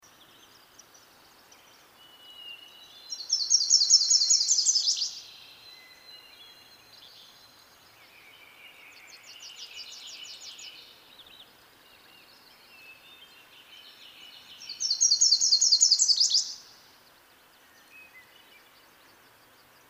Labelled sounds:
Myrtle Warbler (Setophaga coronata)
- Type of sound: song
- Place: Sax-Zim Bog, St. Louis Co., Minnesota, United States
- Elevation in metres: 400
- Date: 2011-05-28 08:14